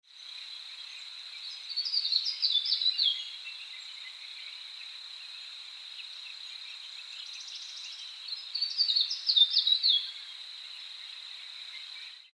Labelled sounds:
Green Crombec (Sylvietta virens)
- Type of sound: song
- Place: Buhoma, Bwindi Impenetrable Forest, Uganda
- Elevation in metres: 1500
- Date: 2015-03-02 07:21